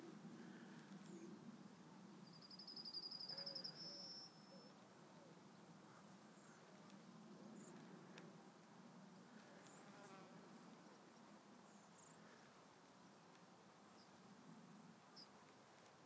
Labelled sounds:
Yellowhammer (Emberiza citrinella)
- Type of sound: call, flight call, song
- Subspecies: caliginosa
- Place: Hambleton Moss Side, Fylde, Lancashire, England, United Kingdom
- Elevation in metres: 10
- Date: 2015-07-24 12:00